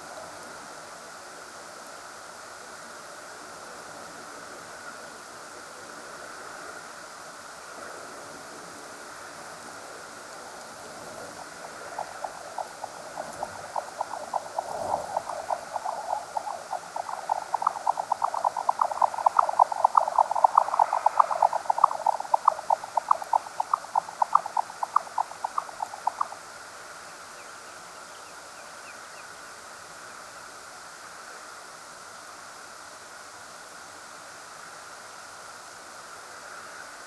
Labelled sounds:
Jack Snipe (Lymnocryptes minimus)